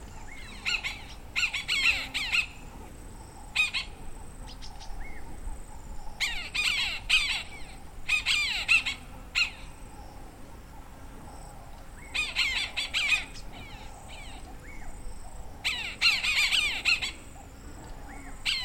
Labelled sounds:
Black-lored Babbler (Turdoides sharpei)
- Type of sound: call
- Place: Manyoni, Singida, Tanzania
- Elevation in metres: 1400
- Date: 2014-08-28 17:20